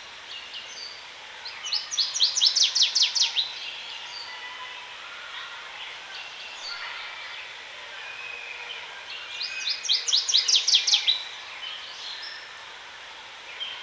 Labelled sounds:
Northern Waterthrush (Parkesia noveboracensis)
- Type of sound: song